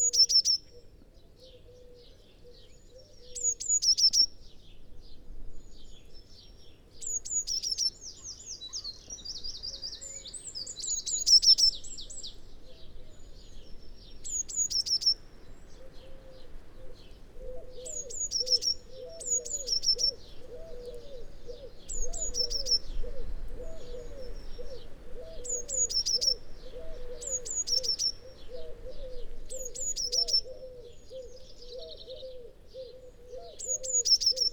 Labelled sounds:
Eurasian Blue Tit (Cyanistes caeruleus)
- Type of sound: call